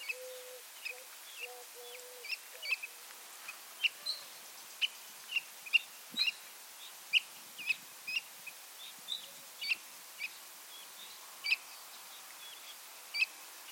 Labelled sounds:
Ash-throated Flycatcher (Myiarchus cinerascens)